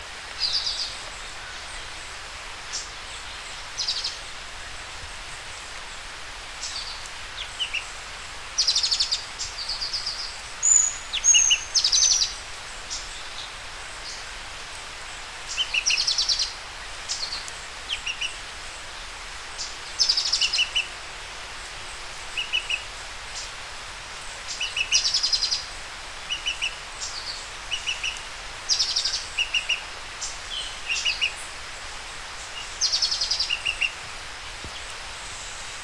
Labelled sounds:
Streak-capped Antwren (Terenura maculata)
- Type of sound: call
- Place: Ubatuba - Pica Pau area, Sao Paulo, Brazil
- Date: 2004-07-23 16:00
- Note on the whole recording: ID certainty 90%. (Archiv. tape 323 side B track 2 seq. A)